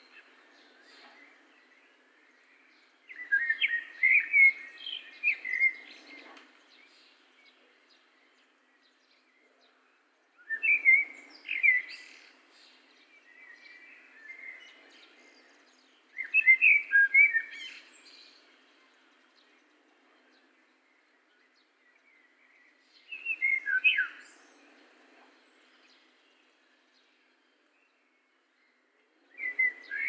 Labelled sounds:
Common Blackbird (Turdus merula)